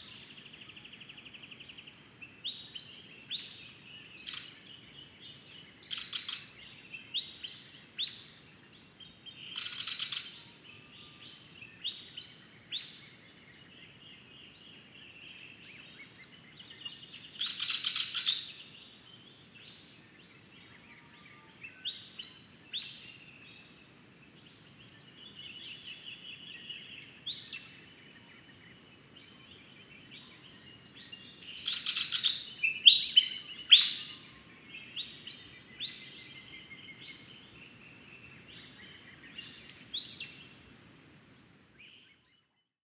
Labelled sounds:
Willie Wagtail (Rhipidura leucophrys)